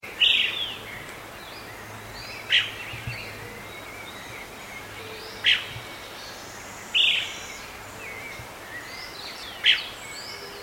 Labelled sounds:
Olivaceous Elaenia (Elaenia mesoleuca)
- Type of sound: call
- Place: Floresta Nacional de Passo Fundo, Mato Castelhano, Mato Castelhano, Rio Grande do Sul, Brazil
- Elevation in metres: 750
- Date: 2013-11-08 11:00